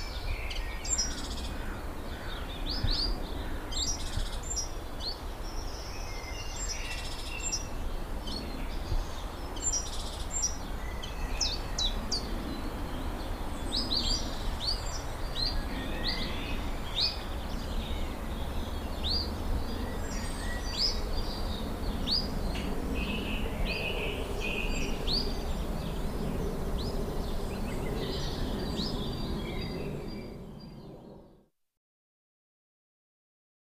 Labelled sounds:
Common Chiffchaff (Phylloscopus collybita)
- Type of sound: calls of 2 birds and song of male